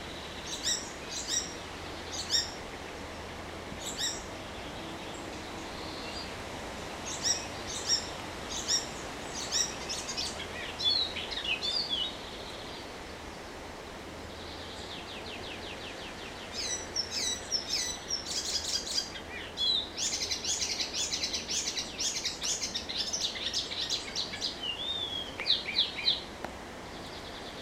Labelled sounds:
Icterine Warbler (Hippolais icterina)